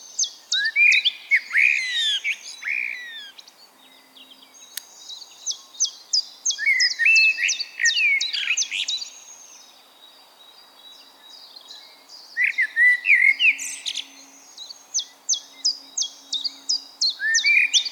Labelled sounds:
Common Blackbird (Turdus merula)
- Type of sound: song
- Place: Kalmthout, Antwerpen, Vlaanderen, Belgium
- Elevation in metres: 20
- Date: 2020-04-02 00:00